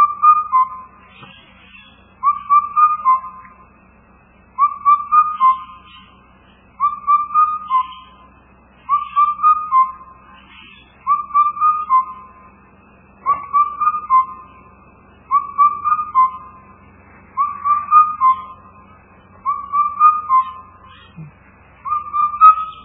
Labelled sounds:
Indian Cuckoo (Cuculus micropterus)
- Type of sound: call